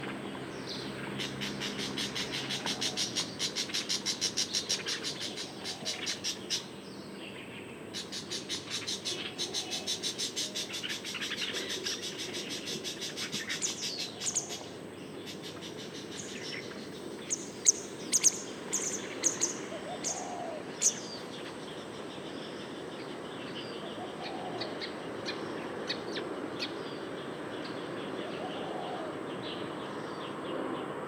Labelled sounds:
Brown Shrike (Lanius cristatus)
- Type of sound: call
- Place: Taiwan, Chiayi City, Taiwan Province
- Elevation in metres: 140
- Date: 2019-10-24 14:30